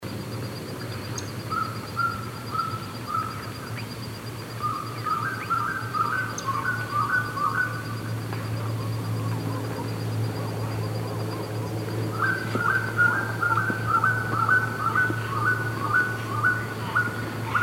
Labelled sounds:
Rufous-fronted Wood Quail (Odontophorus erythrops)
- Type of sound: song
- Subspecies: erythrops
- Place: El Oro: Reserva Buenaventura 9 km WNW Piñas, Ecuador
- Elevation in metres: 900
- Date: 1990-09-25